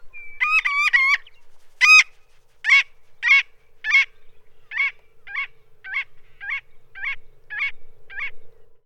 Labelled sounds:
Marbled Godwit (Limosa fedoa)
- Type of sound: call
- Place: Freezeout Lake WMA, Fairfield, Montana, United States
- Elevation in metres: 1645
- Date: 2008-06-23 17:35
- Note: Road noise filtered out